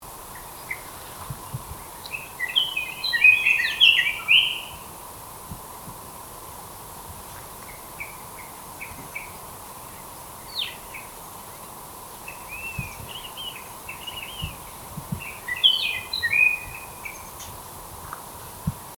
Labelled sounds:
Scott's Oriole (Icterus parisorum)
- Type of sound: song
- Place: Stewart Campground, Coronado National Forest (near San Simon), Cochise County, Arizona, United States
- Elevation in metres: 1500
- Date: 2021-05-21 06:00